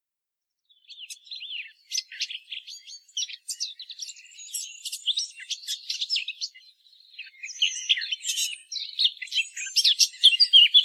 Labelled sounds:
Eurasian Blackcap (Sylvia atricapilla)
- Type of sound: song
- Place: Albé, Bas-Rhin, Alsace, France
- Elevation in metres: 360
- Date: 2015-04-10 06:57